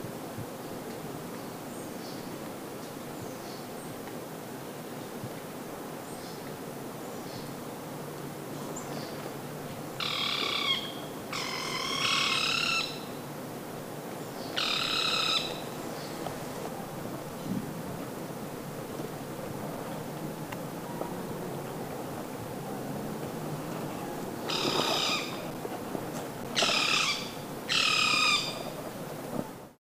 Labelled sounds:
Boat-billed Flycatcher (Megarynchus pitangua)
- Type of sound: song